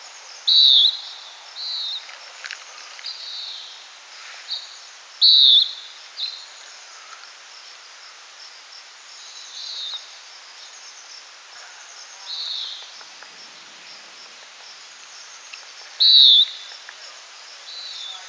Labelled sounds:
Western Wood Pewee (Contopus sordidulus)
- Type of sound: call
- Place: Lawrence Wood Picnic Area, Davis Mountains, Jeff Davis, Texas, United States
- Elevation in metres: 1800
- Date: 2011-08-01 11:10
- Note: Several adults calling back and forth